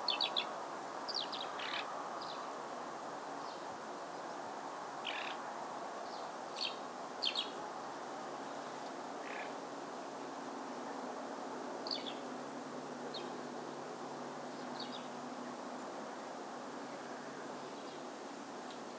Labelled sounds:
Eurasian Skylark (Alauda arvensis)